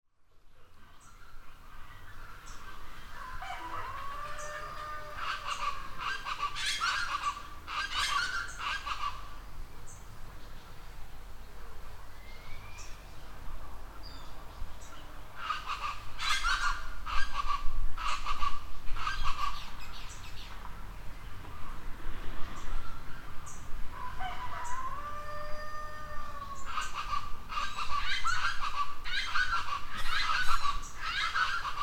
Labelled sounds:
Plain Chachalaca (Ortalis vetula)
- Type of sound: song
- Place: Hopeville, Toledo District, Belize
- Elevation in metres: 10
- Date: 2016-12-03 06:00